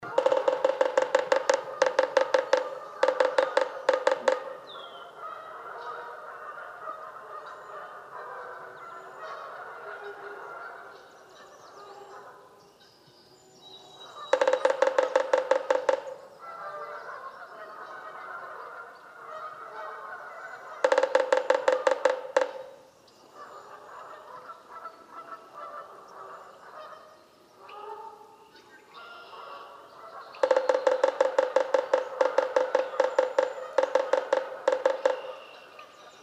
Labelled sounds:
Yellow-bellied Sapsucker (Sphyrapicus varius)
- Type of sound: drumming
- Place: Harmony (near Niobe), Chautauqua County, New York, United States
- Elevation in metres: 440
- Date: 2022-04-30 10:30